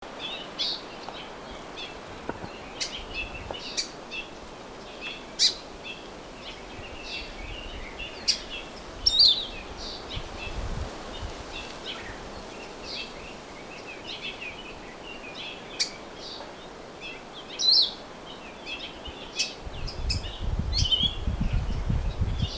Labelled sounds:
Maui Parrotbill (Pseudonestor xanthophrys)
- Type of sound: call
- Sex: male
- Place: Waikamoi Reserve, Haleakala, Maui Island, Hawaii, United States
- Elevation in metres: 1850
- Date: 2010-06-21
- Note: a variety of calls - all the loud calls on this track